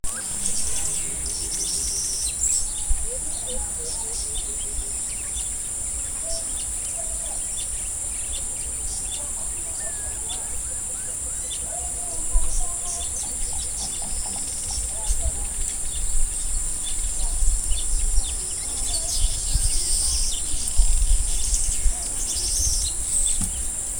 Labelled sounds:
Village Weaver (Ploceus cucullatus)
- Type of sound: call
- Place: Kouzounkpa, Zogbodomey, Zou, Benin
- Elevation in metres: 20
- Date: 2024-01-19 10:30